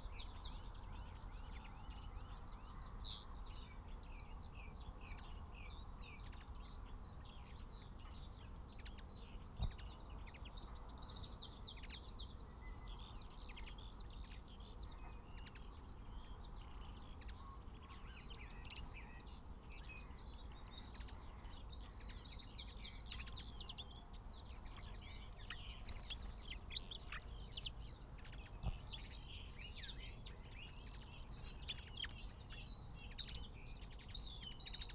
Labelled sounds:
Dunnock (Prunella modularis)
- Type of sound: song